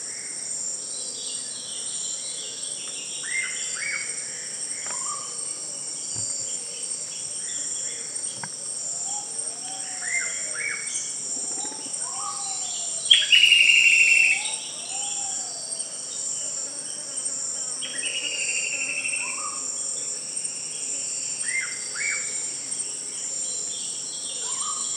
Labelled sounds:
Banda Sea Pitta (Pitta vigorsii)
- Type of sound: song